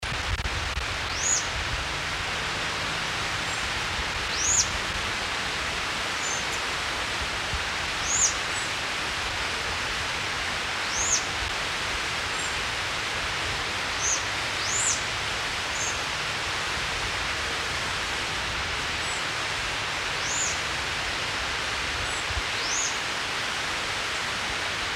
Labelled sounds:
Brown-capped Vireo (Vireo leucophrys)
- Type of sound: call
- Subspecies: mirandae
- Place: Magdalena: San Lorenzo ridge, Sierra Nevada de Santa Marta, Colombia
- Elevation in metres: 1350
- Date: 2007-02-24 09:25
- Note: Edge of humid forest with coffee. Krabbe (2008) cut 3. Tape reference: B 138-142